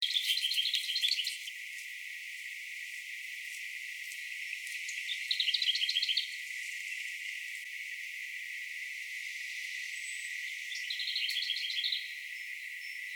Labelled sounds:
Lesser Whitethroat (Curruca curruca)
- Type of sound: song
- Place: Площадь Республики (near Cheboksary), gorod Cheboksary, Chuvashia, Russian Federation
- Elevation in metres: 100
- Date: 2016-06-03 10:30